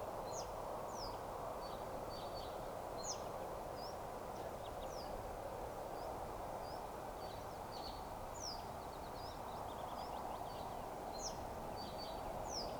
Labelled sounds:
Common Reed Bunting (Emberiza schoeniclus)
- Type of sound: song